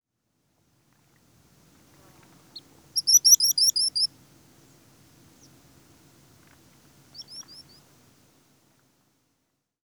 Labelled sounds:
Common Sandpiper (Actitis hypoleucos)
- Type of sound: call, flight call
- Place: Jiuduansha Wetland National Nature Reserve, Shanghai, China
- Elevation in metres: 0
- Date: 2023-09-08 05:22